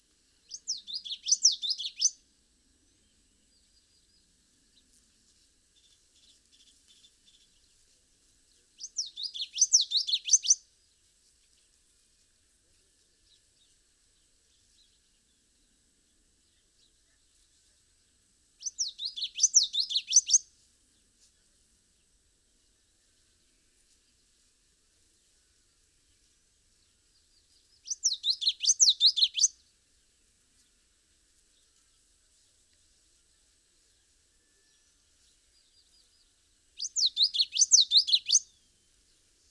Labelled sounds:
Common Yellowthroat (Geothlypis trichas)
- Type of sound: song
- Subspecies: melanops
- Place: Tláhuac (near Valle de Chalco Solidaridad), Valle de Chalco, Estado de México, Mexico
- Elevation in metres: 2200
- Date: 2018-05-24 10:30